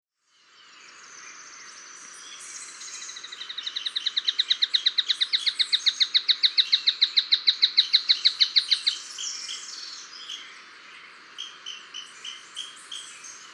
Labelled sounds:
Silvery-fronted Tapaculo (Scytalopus argentifrons)
- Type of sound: song
- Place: Tapantí NP, Cartago, Costa Rica
- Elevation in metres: 1250
- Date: 2010-03-16 06:10
- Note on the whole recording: (Background: Scale-crested Pygmy Tyrant, Common Bush Tanager)